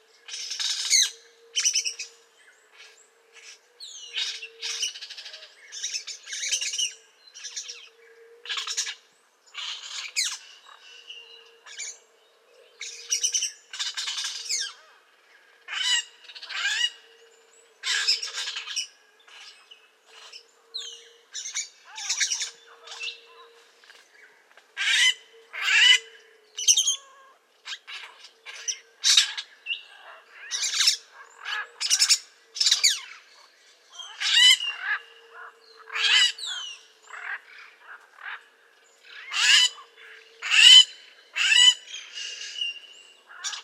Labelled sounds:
Mexican Cacique (Cassiculus melanicterus)
- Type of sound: call